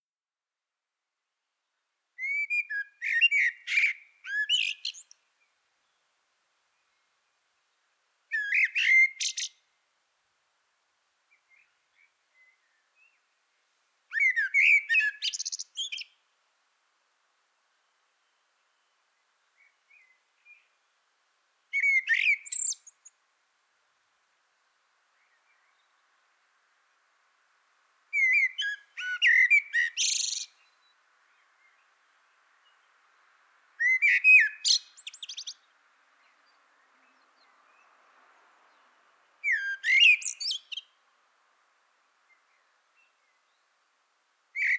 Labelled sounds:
Common Blackbird (Turdus merula)
- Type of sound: song
- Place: Essen-Werden, Ruhrgebiet, Nordrhein-Westfalen, Germany
- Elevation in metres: 110
- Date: 2018-03-11 05:46